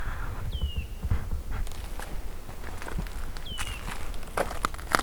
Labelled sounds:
Eurasian Nuthatch (Sitta europaea)
- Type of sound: call
- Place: Vänge-Östfora, Uppland, Sweden
- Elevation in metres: 50
- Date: 2020-02-14 10:30
- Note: File normalised